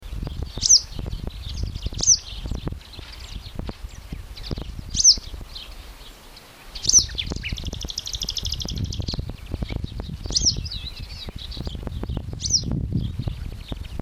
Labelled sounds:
Western Yellow Wagtail (Motacilla flava)
- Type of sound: Some wind, call
- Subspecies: iberiae
- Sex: male
- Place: Le Teich, Gironde, Aquitaine, France
- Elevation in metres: 0
- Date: 2013-04-25 11:30
- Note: Bird perched on small pine and singing from tree top. Breeding plumage